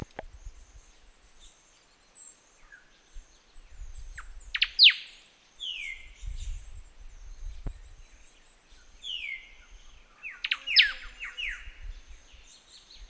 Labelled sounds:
White-browed Robin (Poecilodryas superciliosa)
- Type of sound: song
- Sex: male
- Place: Crystal Creek, Townsville City, Queensland, Australia
- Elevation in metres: 50
- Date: 2019-12-06 15:33